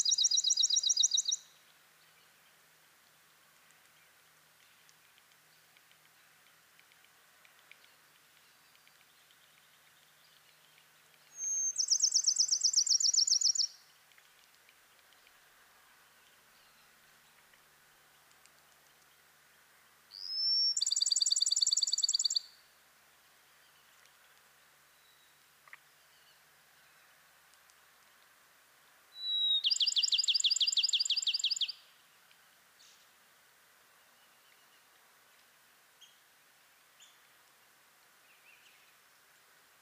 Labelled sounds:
Bachman's Sparrow (Peucaea aestivalis)
- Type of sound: song